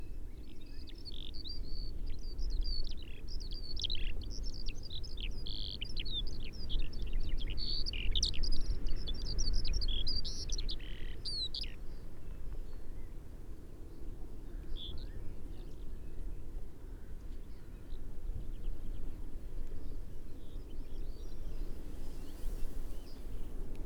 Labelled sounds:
Eurasian Skylark (Alauda arvensis)
- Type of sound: song
- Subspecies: arvensis
- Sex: male
- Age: adult
- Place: Ryedale District, (near West Lutton), North Yorkshire, England, United Kingdom
- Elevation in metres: 100
- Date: 2020-04-21 07:04
- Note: Skylark song ... dpa 4060s in parabolic to MixPre3 ... not filtered ... background noise